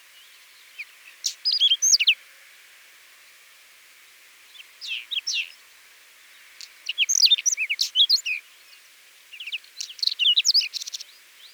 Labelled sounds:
Whinchat (Saxicola rubetra)
- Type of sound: song